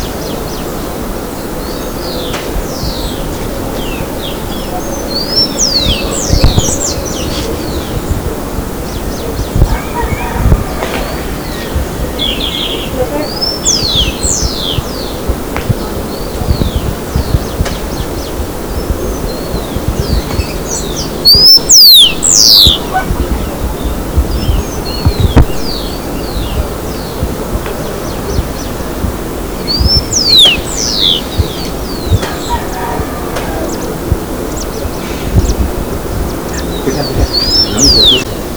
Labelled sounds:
Rufous-collared Sparrow (Zonotrichia capensis)
- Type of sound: Voz humana